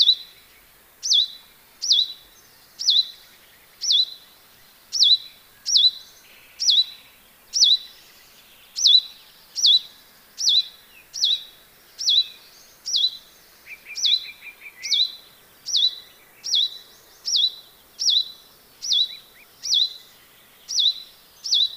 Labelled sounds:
Hutton's Vireo (Vireo huttoni)
- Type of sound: song